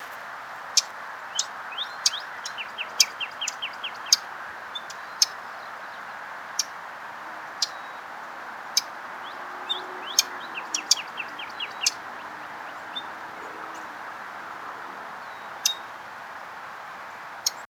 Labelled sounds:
Lincoln's Sparrow (Melospiza lincolnii)
- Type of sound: call
- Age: adult
- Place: Rillito River Loop, Tucson, Pima County, Arizona, United States
- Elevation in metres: 750
- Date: 2024-02-19 08:30
- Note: Calling from mixed desert broom / palo verde shrubs in the wash. Trimmed, normalized and HP filtered for road noise